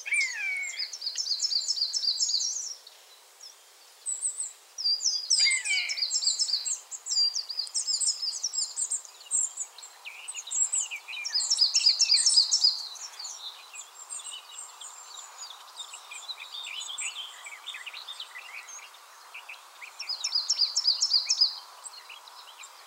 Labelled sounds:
Coal Tit (Periparus ater)